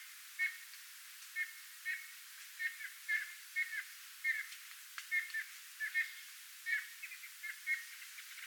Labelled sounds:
Tanzanian Illadopsis (Illadopsis distans)
- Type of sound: call
- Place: Dibililo camp, Mafwemiro forest, Mpwapwa, Dodoma Region, Tanzania
- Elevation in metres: 1972
- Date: 2019-06-04 07:28